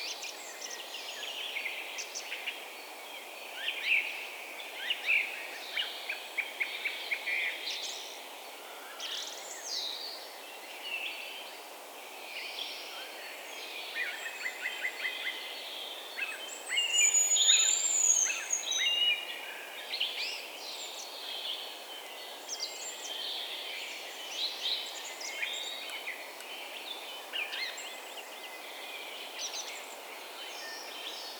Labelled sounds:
Hazel Grouse (Tetrastes bonasia)
- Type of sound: song